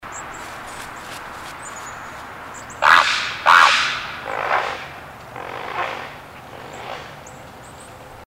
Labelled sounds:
Great Blue Heron (Ardea herodias)
- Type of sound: alarm call, flight call
- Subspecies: herodias
- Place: Cove Park, Knoxville, Tenneessee, United States
- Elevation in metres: 140
- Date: 2011-10-31
- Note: Flew from the boat launch, you can hear the wings beating at the beginning